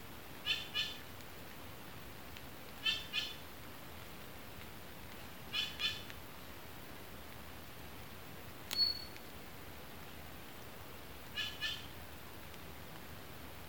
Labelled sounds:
Black-collared Jay (Cyanolyca armillata)